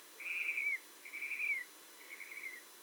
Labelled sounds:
Water Rail (Rallus aquaticus)
- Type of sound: nocturnal flight call
- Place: Gap, Hautes-Alpes, Provence-Alpes-Côte d'Azur, France
- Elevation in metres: 750
- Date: 2020-04-13 03:00
- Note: L'enregistrement a été traité avec audacity : - filtre passe-haut à 1500Hz 12db par octave - amplification 30db - réduction de bruit Je suis un débutant en traitement du signal mais il me semble que le son n'a pas été déformé par mes paramètres